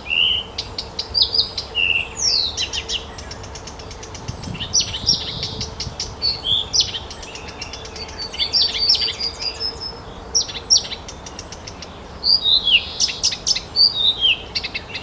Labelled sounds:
Blyth's Reed Warbler (Acrocephalus dumetorum)
- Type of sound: song